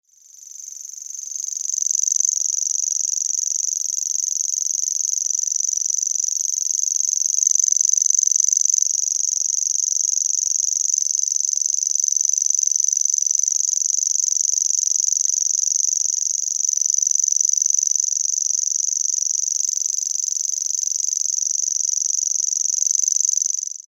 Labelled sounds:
Common Grasshopper Warbler (Locustella naevia)
- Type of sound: song
- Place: Årböle, Tierp, Uppsala län, Sweden
- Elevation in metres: 20
- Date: 2015-06-26 23:39